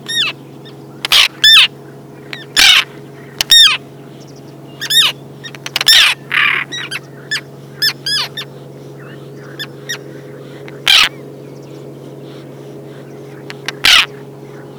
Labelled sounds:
Common Tern (Sterna hirundo)